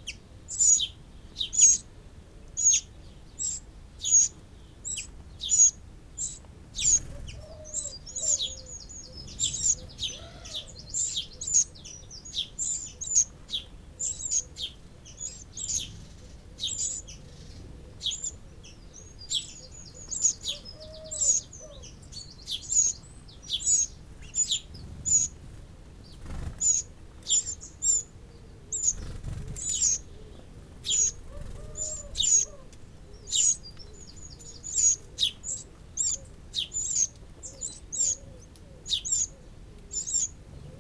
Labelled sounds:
Eurasian Wren (Troglodytes troglodytes)
- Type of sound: call